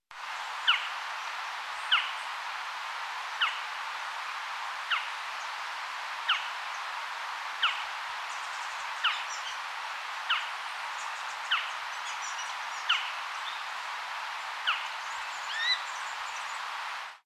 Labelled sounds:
Junin Tapaculo (Scytalopus gettyae)